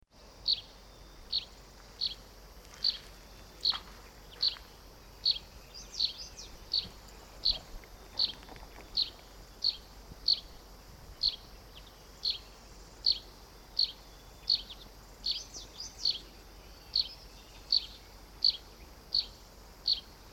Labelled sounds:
Black-throated Prinia (Prinia atrogularis)
- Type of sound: call
- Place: Yuksom, West Sikkim, Sikkim, India
- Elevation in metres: 1600
- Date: 2016-05-11 09:32